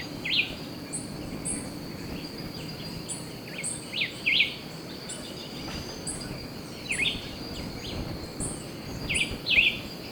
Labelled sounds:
Black-whiskered Vireo (Vireo altiloquus)
- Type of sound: song
- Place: Los Limones, Dominican Republic
- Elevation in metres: 280
- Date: 2014-09-30 09:30